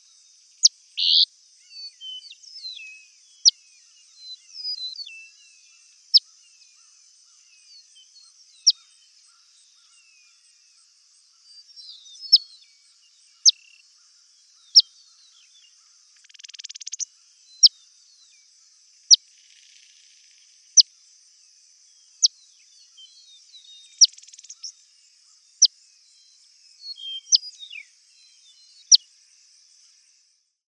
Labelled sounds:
Eastern Phoebe (Sayornis phoebe)